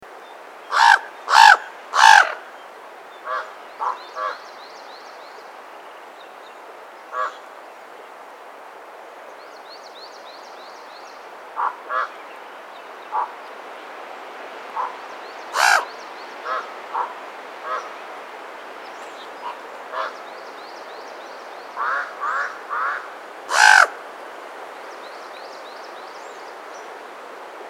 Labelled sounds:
White-necked Raven (Corvus albicollis)
- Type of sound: call
- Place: Camp-ranger post near border, Nyika NP, Zambia
- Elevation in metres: 2200
- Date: 2015-12-02 06:41